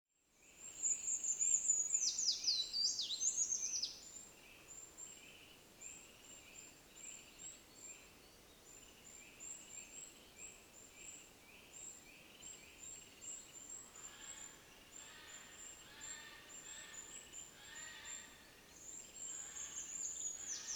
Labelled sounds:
Eurasian Treecreeper (Certhia familiaris)
- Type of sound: song
- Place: Escouloubre, Aude, Occitanie, France
- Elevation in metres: 1700
- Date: 2024-02-18 07:30